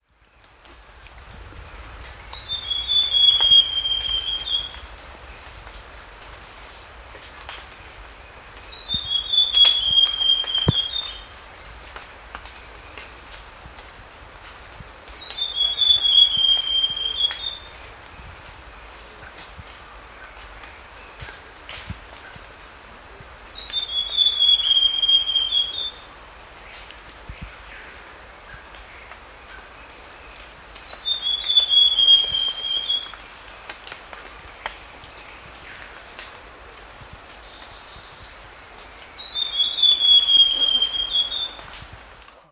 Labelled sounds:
Amazonian Grosbeak (Cyanoloxia rothschildii)
- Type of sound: song
- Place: Mato Grosso; Rio Cristalino, near Cristalino Jungle Lodge, Serra trail, Brazil
- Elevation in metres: 240
- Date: 2012-03-20 07:00